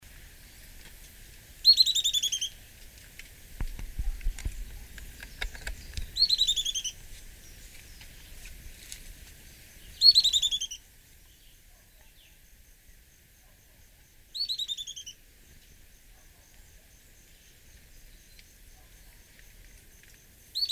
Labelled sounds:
Scaled Antbird (Drymophila squamata)
- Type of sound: song
- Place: Praia do Felix, Ubatuba, Sao Paulo, Brazil
- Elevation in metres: 2
- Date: 2004-02-15 11:59
- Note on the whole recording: Male. Second individual after playback